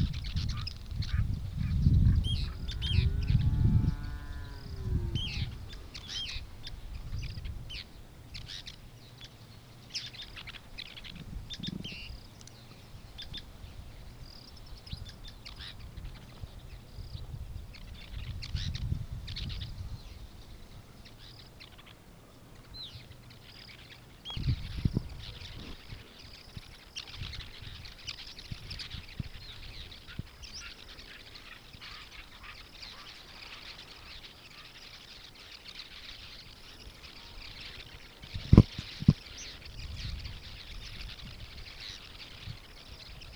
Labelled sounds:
South African Cliff Swallow (Petrochelidon spilodera)
- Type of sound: call